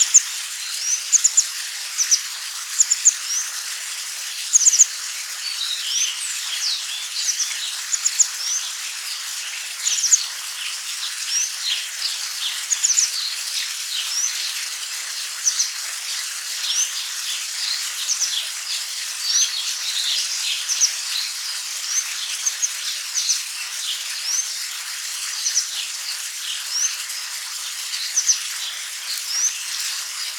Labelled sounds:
Grey Wagtail (Motacilla cinerea)